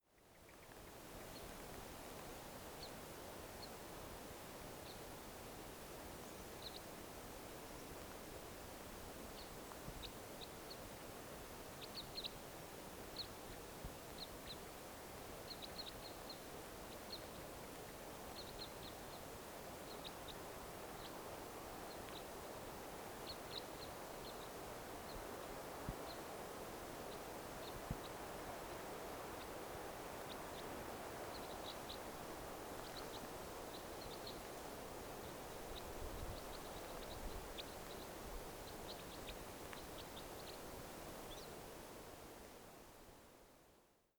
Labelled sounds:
Red Crossbill (Loxia curvirostra)
- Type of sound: flight call
- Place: Nationalpark Schwarzwald, Baden-Württemberg, Germany
- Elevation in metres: 1000
- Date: 2016-10-09 11:20
- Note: Type C and X